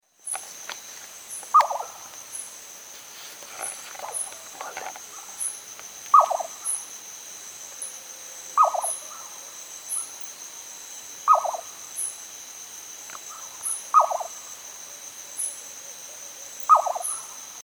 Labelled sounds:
Jerdon's Nightjar (Caprimulgus atripennis)
- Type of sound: call
- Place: Malvan (near Warad), Sindhudurg, Maharashtra, India
- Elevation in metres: 10
- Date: 2017-04-24 20:00
- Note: Bird was not visible but it was close and was calling from mango tree